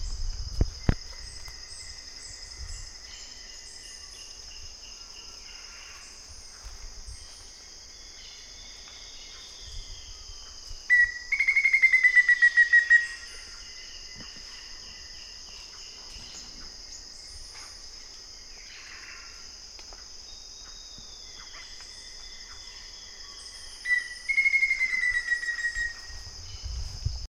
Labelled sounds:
Black-faced Antthrush (Formicarius analis)
- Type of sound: song